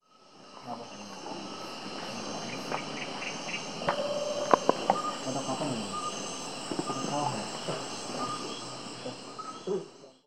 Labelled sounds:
Large Frogmouth (Batrachostomus auritus)
- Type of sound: call
- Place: Seribu Riam, Murung Raya, Central Kalimantan, Indonesia
- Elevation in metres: 850
- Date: 2014-04-15 22:30